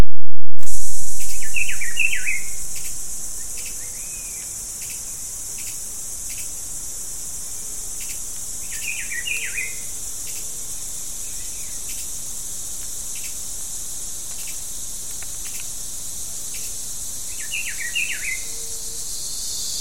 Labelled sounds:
Black Hawk-Eagle (Spizaetus tyrannus)
- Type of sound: call
- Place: Salto del Guairá, Canindeyú, Paraguay
- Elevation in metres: 280
- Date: 2020-01-27 12:00